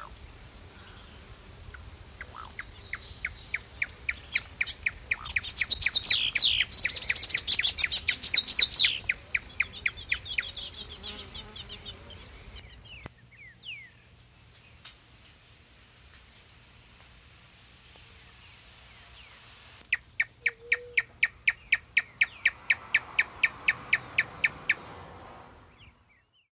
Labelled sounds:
Maranon Crescentchest (Melanopareia maranonica)
- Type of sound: song